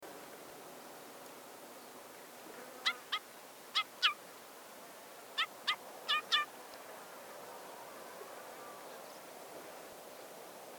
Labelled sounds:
Banded Martin (Neophedina cincta)
- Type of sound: call
- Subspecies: cincta
- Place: Wakkerstroom "Lark Loop", Pixley Ka Seme Local Municipality, Eastvaal District Council, Mpumalanga, South Africa
- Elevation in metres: 1900
- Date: 2019-11-04 13:04